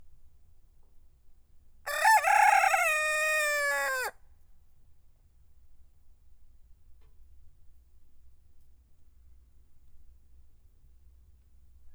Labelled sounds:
Red Junglefowl (Gallus gallus)
- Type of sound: song
- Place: Couffé, Loire-Atlantique, Pays de la Loire, France
- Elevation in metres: 20
- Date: 2015-11-10 06:56